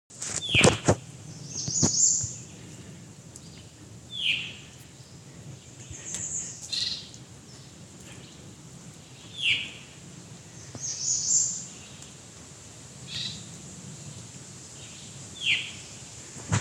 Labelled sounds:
Veery (Catharus fuscescens)
- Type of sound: call
- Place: Milton, Regional Municipality of Halton, Ontario, Canada
- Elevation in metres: 320
- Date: 2021-06-04 08:00
- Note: Plz help ID. I saw this bird, looked like some sort of thrush but I cant ID